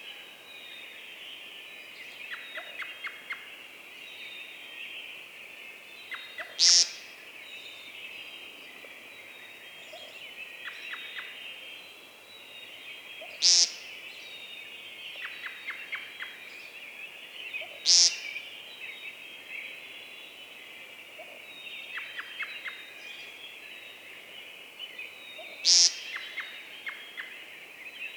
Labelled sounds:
American Woodcock (Scolopax minor)